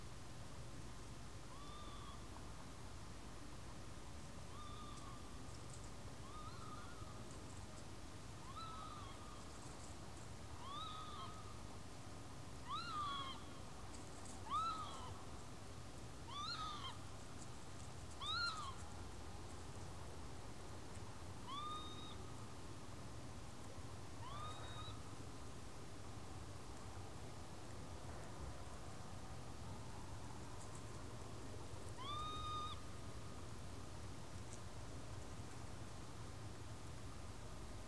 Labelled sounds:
Northern Lapwing (Vanellus vanellus)
- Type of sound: call, flight call, nocturnal flight call
- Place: Arrondissement de la Rochelle (near Saint-Xandre), Charente-Maritime, Nouvelle-Aquitaine, France
- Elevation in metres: 20
- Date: 2024-02-28 03:19